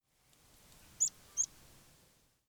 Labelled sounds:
Meadow Pipit (Anthus pratensis)
- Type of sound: flight call
- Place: Trizac, Cantal, Auvergne-Rhône-Alpes, France
- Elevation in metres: 1300
- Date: 2017-10-17 10:30